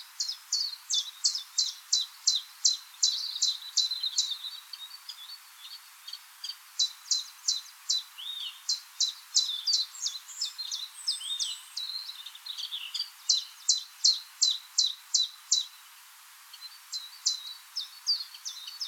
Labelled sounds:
Common Chiffchaff (Phylloscopus collybita)